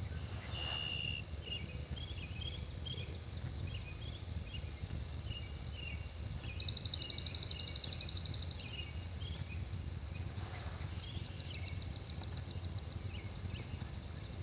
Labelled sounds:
Swamp Sparrow (Melospiza georgiana)
- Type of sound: song